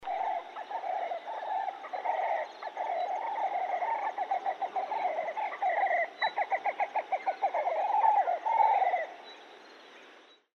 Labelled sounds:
Ross's Turaco (Tauraco rossae)
- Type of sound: song
- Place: Mutinondo Wilderness area, Northern Province, Zambia
- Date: 2017-12-13 09:00